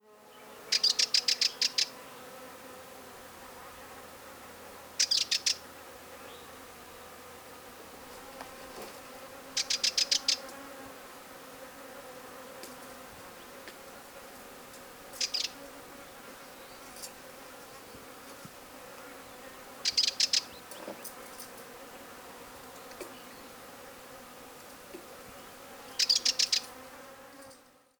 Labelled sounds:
Sardinian Warbler (Curruca melanocephala)
- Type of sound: call
- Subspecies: melanocephala
- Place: Mazzouna, Sidi Bou Zid, Tunisia
- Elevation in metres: 160
- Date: 2016-02-12 09:45